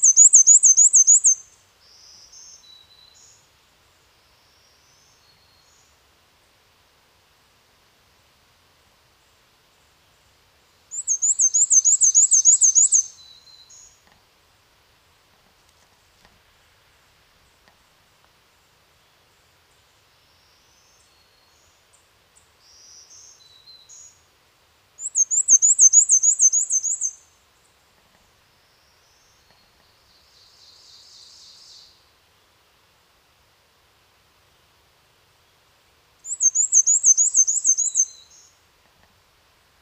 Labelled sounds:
Black-and-white Warbler (Mniotilta varia)
- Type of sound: song